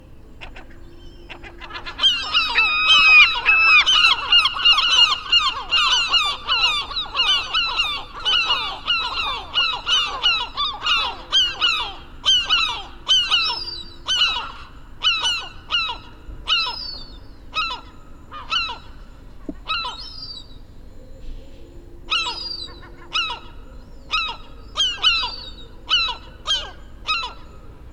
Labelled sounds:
European Herring Gull (Larus argentatus)
- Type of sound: call
- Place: Le Lenigo (near Le Croisic), Loire-Atlantique, Pays de la Loire, France
- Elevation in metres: 0
- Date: 2016-07-30 07:00
- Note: Recorded with Tascam DR05 and amplified parabole Wildtronics, mono model - Normalized with Audacity - 44 - LE CROISIC, port - Sea side, on rocks - 01/08/2016 6h54 AM. Adults crying and youngs, acute spitch